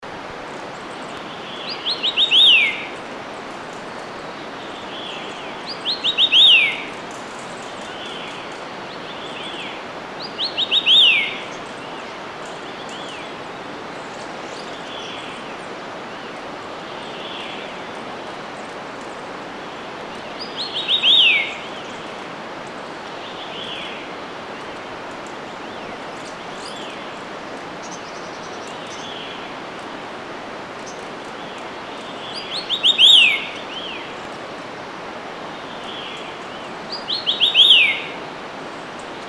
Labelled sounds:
White-eared Sibia (Heterophasia auricularis)
- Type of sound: song
- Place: Taroko Gorge, Taiwan
- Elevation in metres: 50
- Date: 2009-04-19 07:00